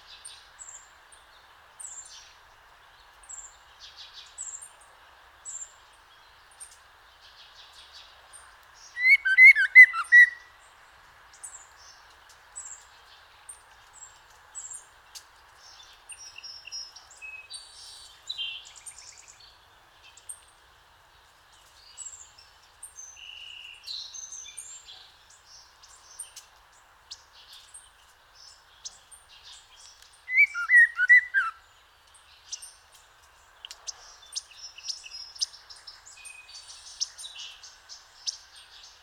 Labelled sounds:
Blue Mockingbird (Melanotis caerulescens)
- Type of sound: song